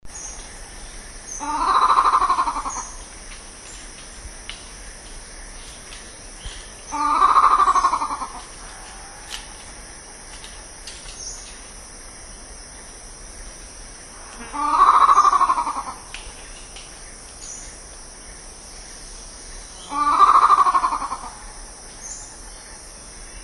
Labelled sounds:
Grey Peacock-Pheasant (Polyplectron bicalcaratum)
- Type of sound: call
- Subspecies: bicalcaratum
- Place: Kaeng Krachan National Park, Thailand
- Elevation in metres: 850
- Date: 2009-12-24 13:02
- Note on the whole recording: Adult male; presumed to be alarm calls as the bird was only 4 meters from observer